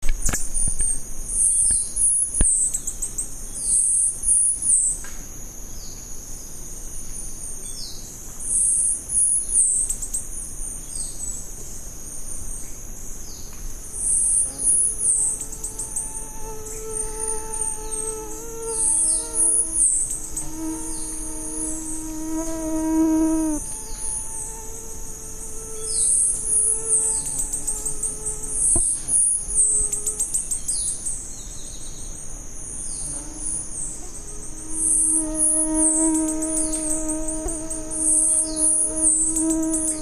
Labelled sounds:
Ecuadorian Piedtail (Phlogophilus hemileucurus)
- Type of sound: song
- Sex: male
- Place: Reserva Natural La Isla Escondida, Orito, Putumayo, Colombia
- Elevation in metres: 850
- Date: 2018-02-08 07:30
- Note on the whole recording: Songs from what appeared to be a lek, with birds singing from fairly exposed perches about 2-3 meters of the ground in fairly dense undegrowth. Aggressive interactions between two males from about 40 sec